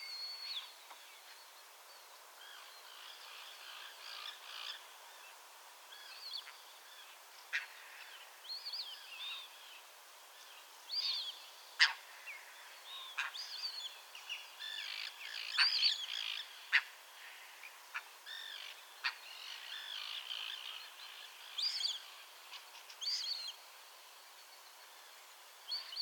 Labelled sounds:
Caspian Tern (Hydroprogne caspia)